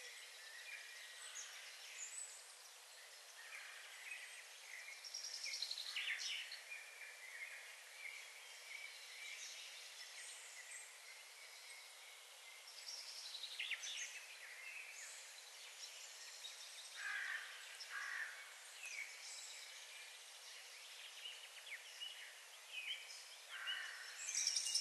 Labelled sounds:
Greater Spotted Eagle (Clanga clanga)
- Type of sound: call